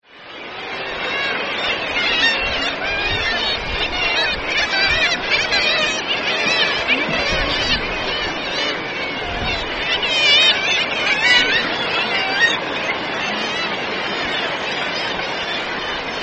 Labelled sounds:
Black-legged Kittiwake (Rissa tridactyla)
- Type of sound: call
- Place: Bempton Cliffs, East Riding of Yorkshire, England, United Kingdom
- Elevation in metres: 90
- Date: 2021-05-30 16:05